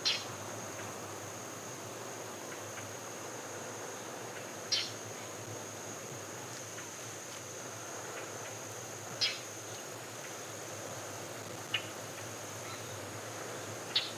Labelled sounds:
Yellow-breasted Chat (Icteria virens)
- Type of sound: call